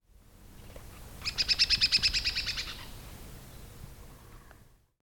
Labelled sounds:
Ladder-backed Woodpecker (Dryobates scalaris)
- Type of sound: song
- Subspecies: cactophilus
- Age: adult
- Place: Ironwood Forest NM southeast of Waterman Mtns, Pima County, Arizona, United States
- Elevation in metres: 750
- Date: 2024-02-23 09:31